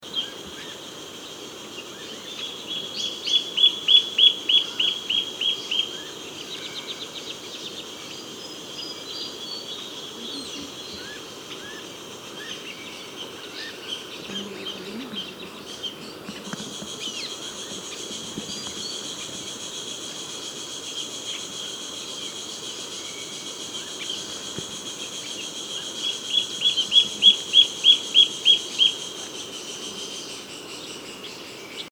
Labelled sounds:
Himalayan Cutia (Cutia nipalensis)
- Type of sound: call
- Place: Below Bompu Camp Eagles Nest at 1200 m, India
- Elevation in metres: 1300
- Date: 2019-04-23 13:30